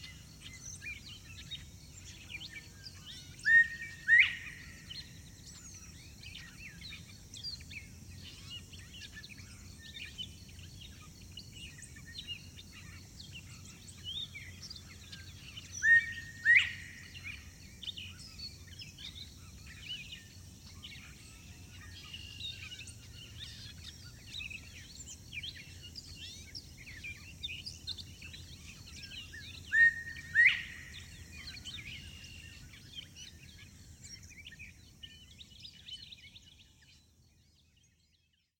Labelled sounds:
Northern Bobwhite (Colinus virginianus)
- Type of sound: song